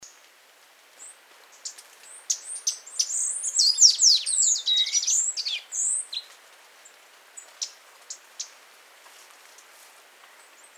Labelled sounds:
Pale-naped Brushfinch (Atlapetes pallidinucha)
- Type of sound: call
- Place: Huancabamba, Piura, Peru
- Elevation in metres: 2900
- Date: 2014-06-12 07:00